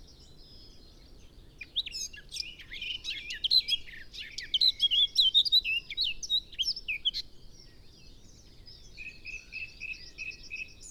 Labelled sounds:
Eurasian Blackcap (Sylvia atricapilla)
- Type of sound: song